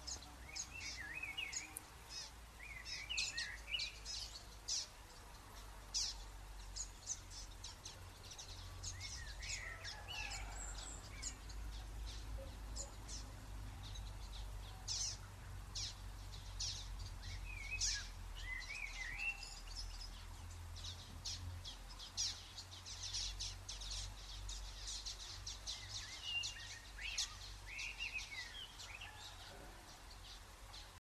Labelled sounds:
Common Waxbill (Estrilda astrild)